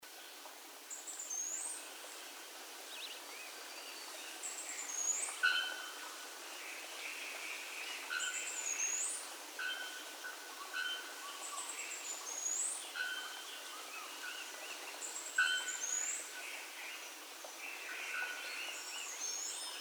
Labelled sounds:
Brown Tanager (Orchesticus abeillei)
- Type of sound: song, flight calls
- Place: Estrada da Graciosa, Paraná state, Brazil
- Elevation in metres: 900
- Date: 2006-11-05 11:10
- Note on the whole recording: Natural song from bird (unseen) in canopy at about 15-20m. Flying as the last vocalizations given